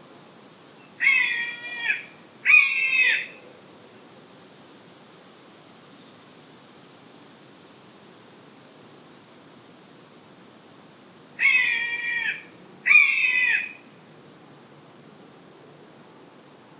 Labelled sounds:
Common Buzzard (Buteo buteo)
- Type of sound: begging call